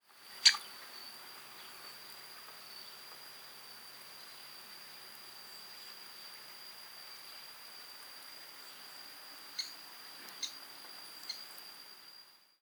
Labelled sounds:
Freckle-breasted Woodpecker (Dendrocopos analis)
- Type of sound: call
- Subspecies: longipennis
- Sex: male
- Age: adult
- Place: Ban Na Khouay, Vientiane Prefecture, Laos
- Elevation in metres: 170
- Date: 2021-06-23 10:15
- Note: Calling once while perched in a tree, then flying off and calling three more times